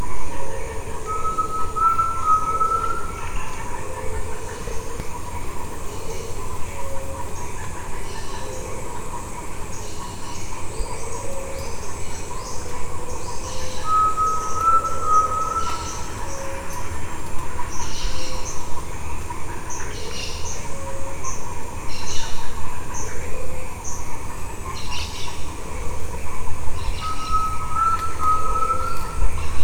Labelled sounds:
Undulated Tinamou (Crypturellus undulatus)
- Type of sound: song
- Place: Reserva Natural Playa Guio, San José del Guaviare, Guaviare, Colombia
- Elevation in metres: 180
- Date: 2013-06-29 07:49